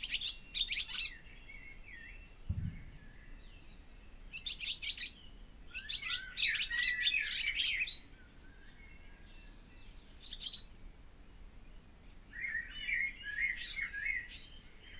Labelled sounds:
Barn Swallow (Hirundo rustica)
- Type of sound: song